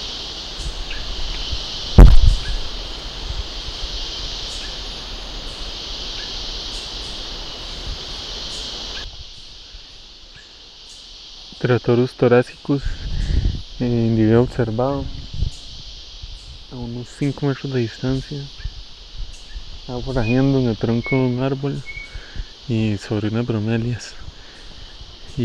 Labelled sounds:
Stripe-breasted Wren (Cantorchilus thoracicus)
- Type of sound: song